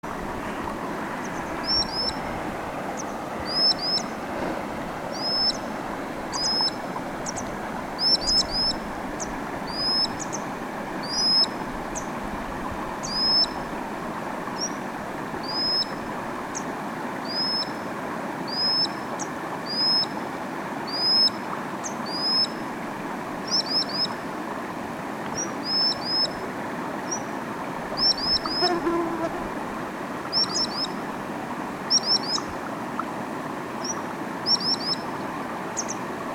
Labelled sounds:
Common Sandpiper (Actitis hypoleucos)
- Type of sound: alarm call
- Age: adult
- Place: Momskiy Natsional'nyy Ulus, Sakha Republic, Russian Federation
- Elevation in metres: 650
- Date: 2021-07-07 14:00